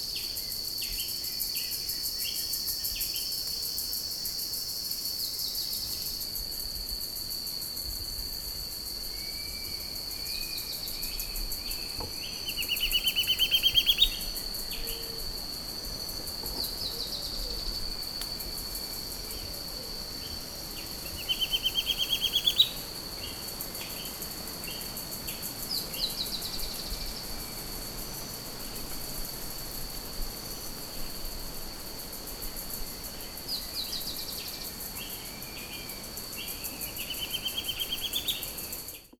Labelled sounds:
Rufous Gnateater (Conopophaga lineata)
- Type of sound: song